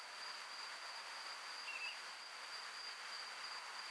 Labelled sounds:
Common Ringed Plover (Charadrius hiaticula)
- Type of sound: nocturnal flight call
- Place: Plaça Vila VNG - Catalunya, Spain
- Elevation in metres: 20
- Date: 2023-09-19 05:23